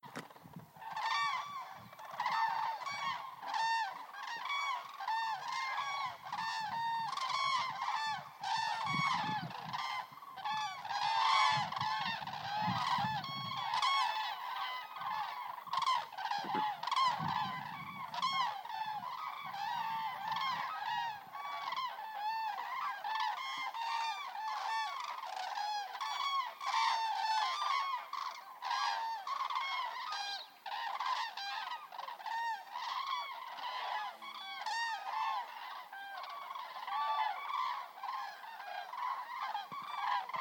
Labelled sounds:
Common Crane (Grus grus)
- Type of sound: flight call
- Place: Outines, Marne, Alsace-Champagne-Ardenne-Lorraine, France
- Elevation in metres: 120
- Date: 2016-10-22 14:45
- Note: A few groups circling above our heads